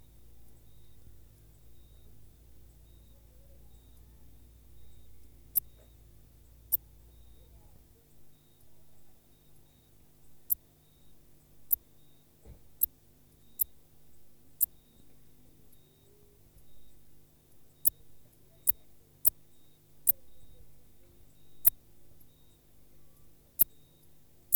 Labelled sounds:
Cyclades Marbled Bush-cricket (Eupholidoptera kykladica)
- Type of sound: calling song